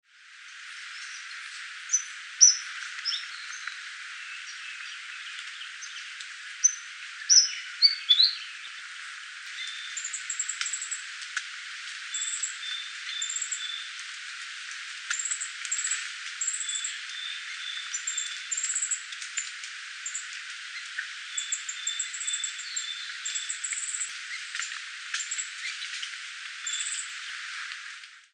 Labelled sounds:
White-tailed Crested Flycatcher (Elminia albonotata)
- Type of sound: call, song
- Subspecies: albonotata
- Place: Gatwamba Forest, Kenya
- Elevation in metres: 2300
- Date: 2015-11-02 12:00